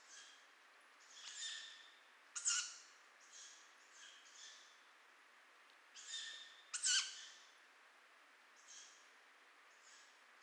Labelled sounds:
Tawny Owl (Strix aluco)
- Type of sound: begging call